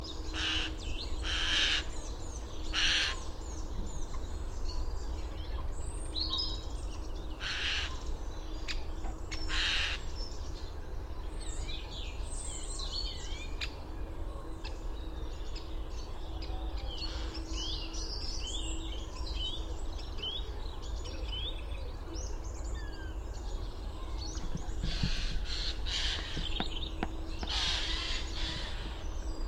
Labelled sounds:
Eurasian Jay (Garrulus glandarius)
- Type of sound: flight call
- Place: Petit-Mars, Loire-Atlantique, Pays de la Loire, France
- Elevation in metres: 10
- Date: 2016-01-09 09:30